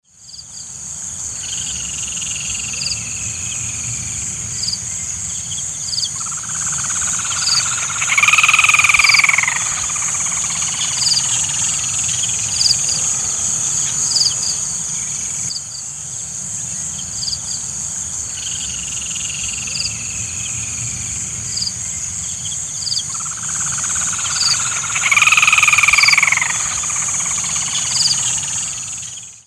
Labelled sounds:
Ruddy-breasted Crake (Zapornia fusca)
- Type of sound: song
- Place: Shippighat, South Andaman, India
- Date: 2005-01-01